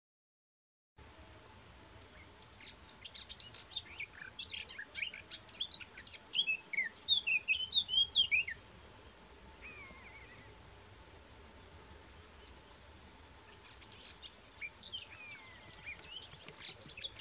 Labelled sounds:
Eurasian Blackcap (Sylvia atricapilla)
- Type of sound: song
- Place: Gmina Łabiszyn, żniński, kujawsko-pomorskie, Poland
- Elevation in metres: 60
- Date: 2019-07-04 19:00
- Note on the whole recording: Barred Werbler?